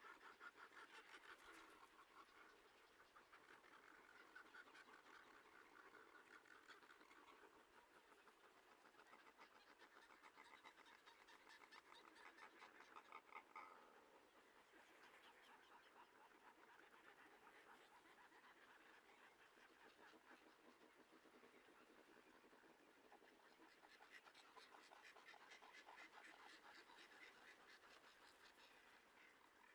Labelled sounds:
Antarctic Petrel (Thalassoica antarctica)